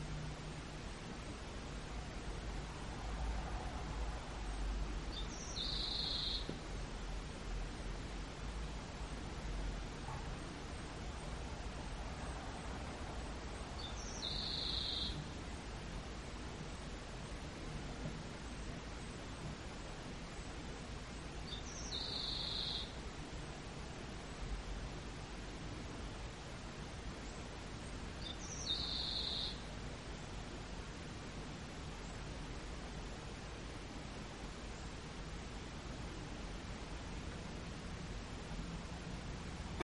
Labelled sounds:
Spotted Towhee (Pipilo maculatus)
- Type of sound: song